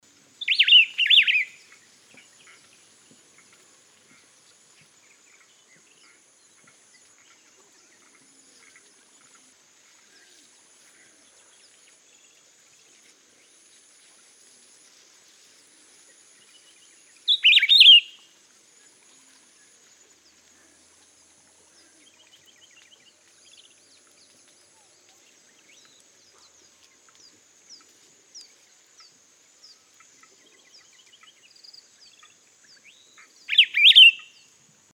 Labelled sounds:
Marsh Tchagra (Bocagia minuta)
- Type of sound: song
- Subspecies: anchietae
- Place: Nchelenge Papyrus marsh, Luapula Province, Zambia
- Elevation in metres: 950
- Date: 2021-12-18